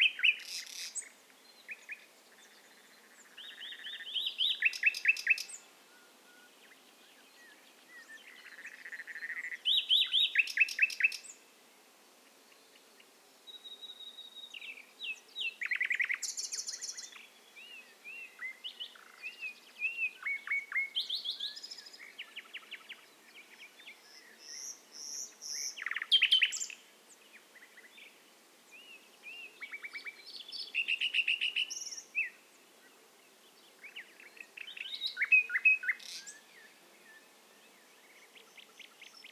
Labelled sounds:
Common Nightingale (Luscinia megarhynchos)
- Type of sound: song